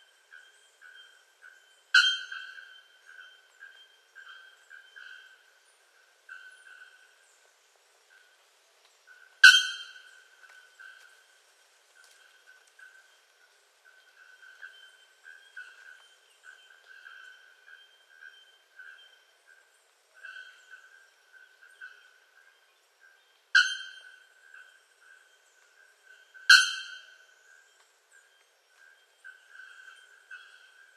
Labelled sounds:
Bare-throated Bellbird (Procnias nudicollis)